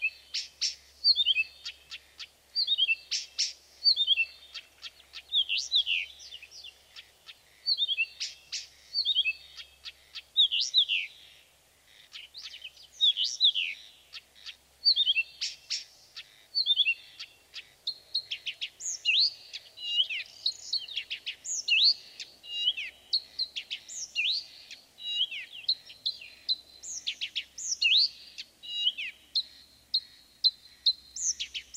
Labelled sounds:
Blyth's Reed Warbler (Acrocephalus dumetorum)
- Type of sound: song